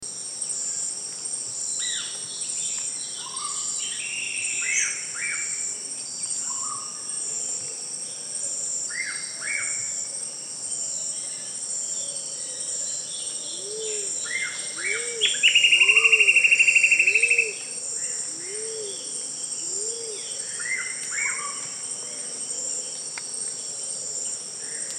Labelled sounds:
Banda Sea Pitta (Pitta vigorsii)
- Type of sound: song
- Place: Tanimbar Islands: Site 3 Yamdena, Maluku, Indonesia
- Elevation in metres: 60
- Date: 2013-10-30 17:00